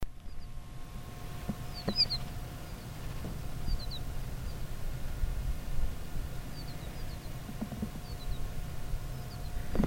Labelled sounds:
Horned Lark (Eremophila alpestris)
- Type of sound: call
- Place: Kevin Rim, Toole County, Montana, United States
- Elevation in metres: 1200
- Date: 2015-08-10 07:44